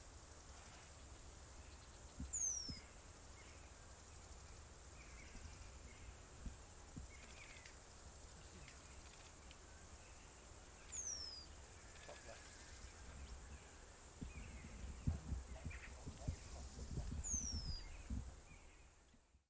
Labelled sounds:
White-crowned Penduline Tit (Remiz coronatus)
- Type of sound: call